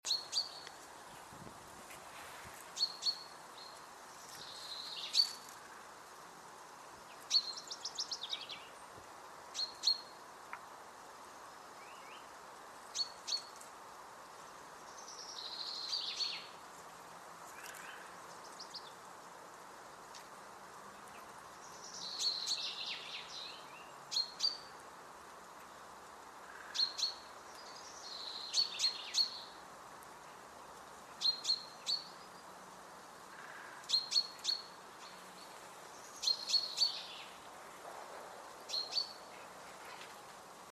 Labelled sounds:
Common Chaffinch (Fringilla coelebs)
- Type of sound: call, song
- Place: Heiligenberg (Heidelberg), Karlsruhe, Baden-Württemberg, Germany
- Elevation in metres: 440
- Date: 2019-02-15 12:30
- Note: A flock